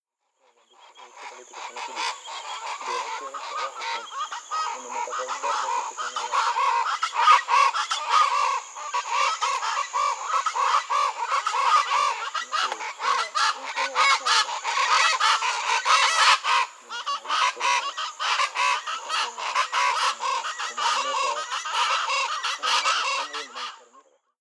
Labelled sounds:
Chestnut-winged Chachalaca (Ortalis garrula)
- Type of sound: song
- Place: Piojo, Atlántico, Colombia
- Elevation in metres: 440
- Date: 2018-11-25 08:00
- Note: same inds. as XC443834